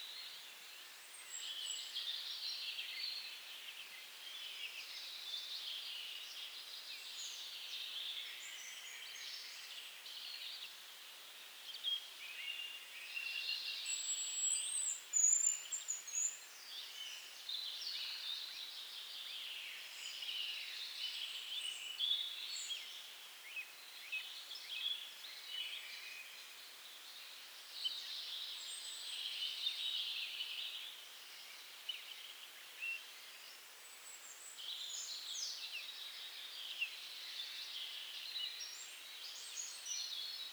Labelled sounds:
Hazel Grouse (Tetrastes bonasia)
- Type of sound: song